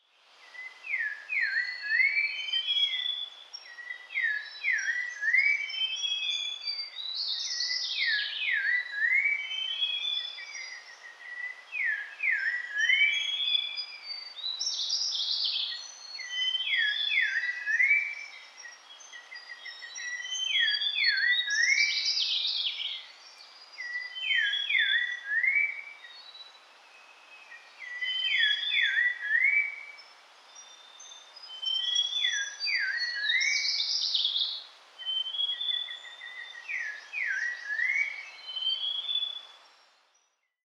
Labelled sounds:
Scarlet-faced Liocichla (Liocichla ripponi)
- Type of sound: song
- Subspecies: wellsi
- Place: Phou Sam Soum, Xiangkhouang, Laos
- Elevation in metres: 2200
- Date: 2023-04-24 05:45
- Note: Singing during morning chorus